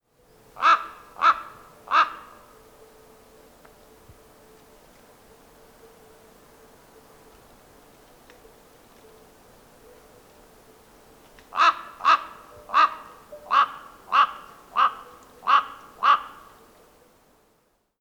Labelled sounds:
Northern Raven (Corvus corax)
- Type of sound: call
- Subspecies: hispanus
- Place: Sendero Schmid, Segovia, Castilla y León, Spain
- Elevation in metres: 1800
- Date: 2017-07-14 21:25